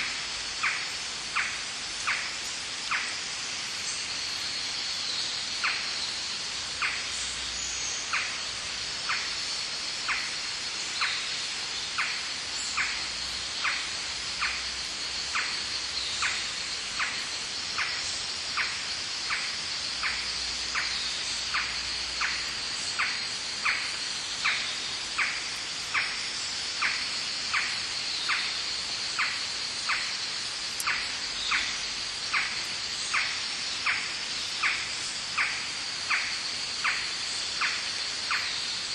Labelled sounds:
Barred Forest Falcon (Micrastur ruficollis)
- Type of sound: call